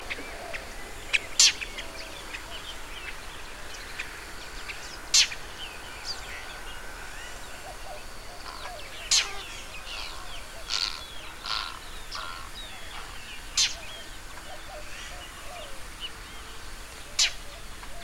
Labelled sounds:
Yellow-breasted Chat (Icteria virens)
- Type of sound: call
- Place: Manzanillo Airport Marshes, Colima, Mexico
- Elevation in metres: 0
- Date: 2002-03-27 17:00
- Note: ID certainty 100%. (Archiv. tape 143 side A track 6 seq. C)